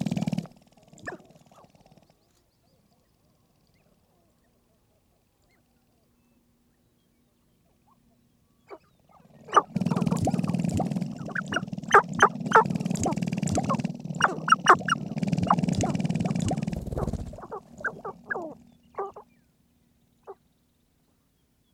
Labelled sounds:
Sharp-tailed Grouse (Tympanuchus phasianellus)
- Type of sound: song